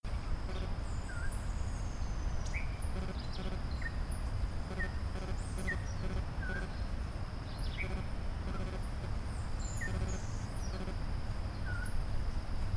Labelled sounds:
Black-striped Sparrow (Arremonops conirostris)
- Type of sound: song
- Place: Las Brisas Reserve, Costa Rica
- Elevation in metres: 900
- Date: 2022-04-11 09:00